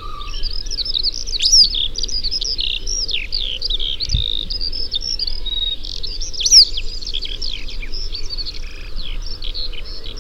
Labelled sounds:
Western Yellow Wagtail (Motacilla flava)
- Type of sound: call